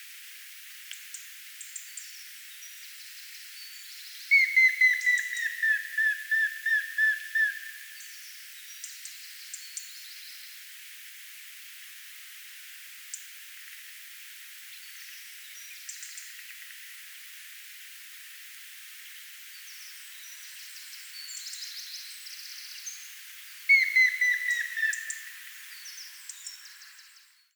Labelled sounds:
Grey-headed Woodpecker (Picus canus)
- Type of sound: song
- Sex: male
- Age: adult
- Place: Çatalca, İstanbul, Turkey
- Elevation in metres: 10
- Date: 2020-02-09 09:00
- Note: The bird was 10 meter away from the recorder. A total of three birds were present, displaying social behaviour. The birds were heard in distance and then attracted with a whistle by the recorder, and left alone for more than 1 minutes. The following filters were used to the sound recording done with Zoom H4n and Sennheiser 66 Shotgun. Convert stereo to mono. Remove noise. High Pass filter 48 dB and 1700 Hz